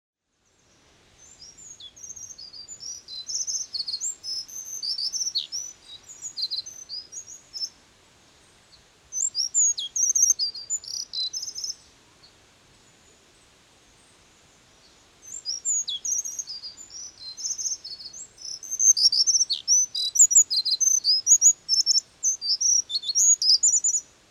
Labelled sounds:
Plumbeous Water Redstart (Phoenicurus fuliginosus)
- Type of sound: song
- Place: Lidderwat, Jammu and Kashmir, India
- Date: 2019-06-21 15:19